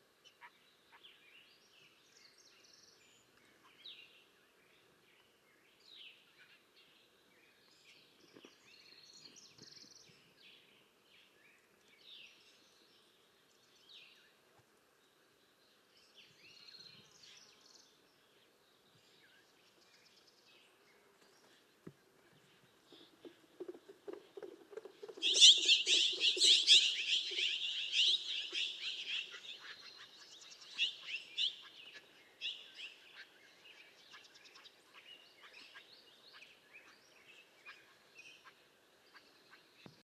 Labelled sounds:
Mexican Jay (Aphelocoma wollweberi)
- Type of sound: call